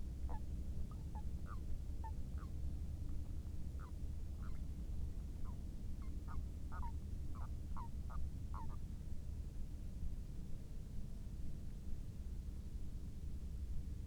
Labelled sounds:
Common Toad (Bufo bufo)
- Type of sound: advertisement call